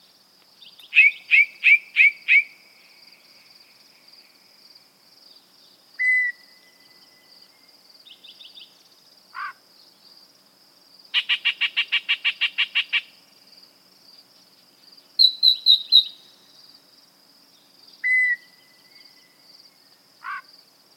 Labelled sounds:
Yellow-breasted Chat (Icteria virens)
- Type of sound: song
- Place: Spring Brook Trail, Boulder County, Colorado, United States
- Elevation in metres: 1800
- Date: 2017-06-18 04:15
- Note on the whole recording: This is the same individual as in XC376232